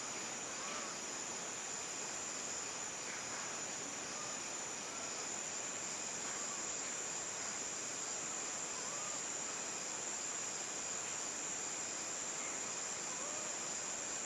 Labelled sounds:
Burrowing Owl (Athene cunicularia)
- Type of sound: song
- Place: Monte Alegre, Comunidade Tinguizal Kalunga, Goiás, Brazil
- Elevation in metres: 460
- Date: 2023-03-22 19:15
- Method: in the hand